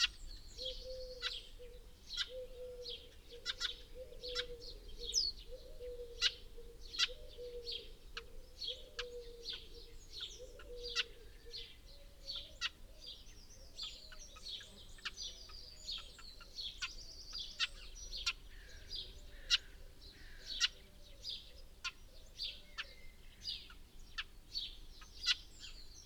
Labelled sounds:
Eurasian Tree Sparrow (Passer montanus)
- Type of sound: call
- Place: Ryedale District (near Helperthorpe), North Yorkshire, England, United Kingdom
- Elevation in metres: 80
- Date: 2014-06-10 06:26